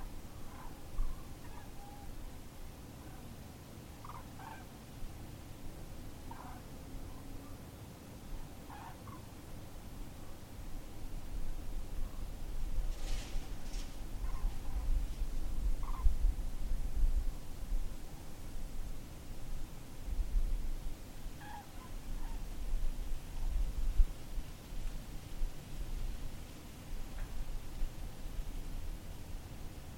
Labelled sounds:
Common Crane (Grus grus)
- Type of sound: nocturnal flight call